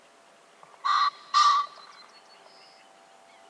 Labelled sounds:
Common Pheasant (Phasianus colchicus)
- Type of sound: song
- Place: Gmina Baranów (near Pogonów), Powiat puławski, Lubelskie, Poland
- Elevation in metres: 120
- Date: 2021-05-21 20:10
- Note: meadow near the river